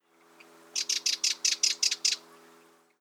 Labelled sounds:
Sardinian Warbler (Curruca melanocephala)
- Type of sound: call
- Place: Yumurtalık Lagünleri Milli Parkı (Halep çamı ormanı), Adana, Turkey
- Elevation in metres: 0
- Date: 2020-12-13 14:40
- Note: High-pass fitered (500Hz, 24dB). d100 + clippy em272 stereo